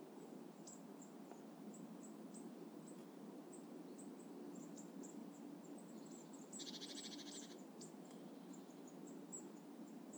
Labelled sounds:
Marsh Tit (Poecile palustris)
- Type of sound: call